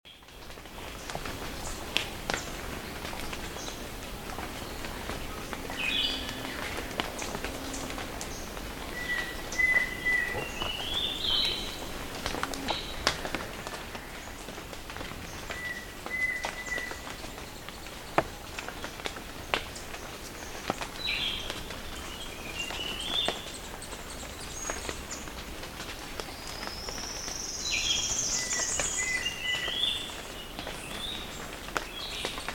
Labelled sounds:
White-bellied Antpitta (Grallaria hypoleuca)
- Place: PNN Cueva de los Guácharos, Colombia
- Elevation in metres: 1810
- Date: 2000-01-11